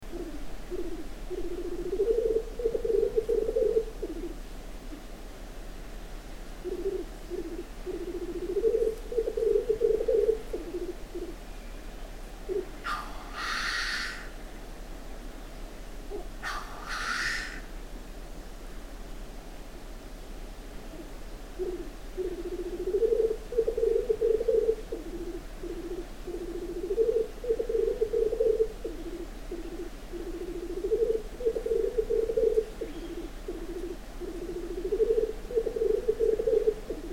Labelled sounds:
Black Grouse (Lyrurus tetrix)
- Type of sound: call, song, Display
- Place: Mjelde, Tromsø, Norway
- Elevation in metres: 20
- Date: 2023-05-01 05:00